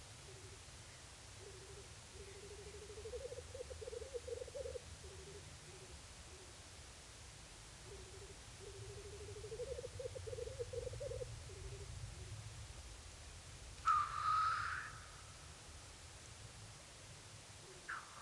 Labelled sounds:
Black Grouse (Lyrurus tetrix)
- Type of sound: song